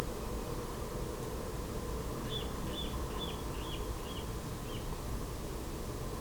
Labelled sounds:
Water Rail (Rallus aquaticus)
- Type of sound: nocturnal flight call
- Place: Neu Wulmstorf (Harburg, Niedersachsen), Germany
- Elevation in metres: 10
- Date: 2020-06-16 02:50